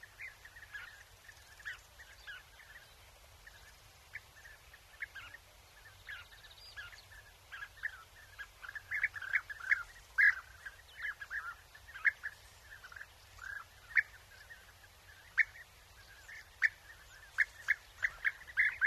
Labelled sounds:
European Bee-eater (Merops apiaster)